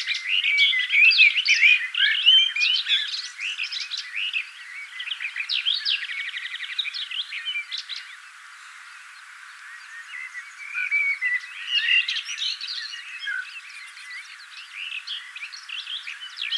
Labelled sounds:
Barred Warbler (Curruca nisoria)